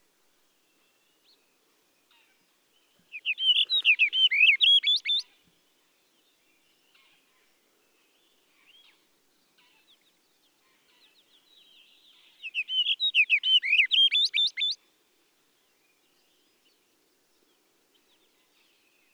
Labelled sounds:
Common Rock Thrush (Monticola saxatilis)
- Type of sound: song